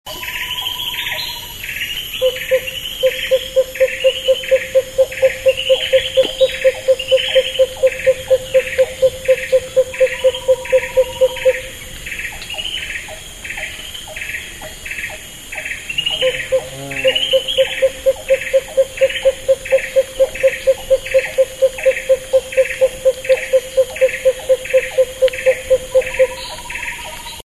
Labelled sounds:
Red-crowned Barbet (Psilopogon rafflesii)
- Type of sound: song
- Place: Matan, West Kalimantan, Borneo, Indonesia
- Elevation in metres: 60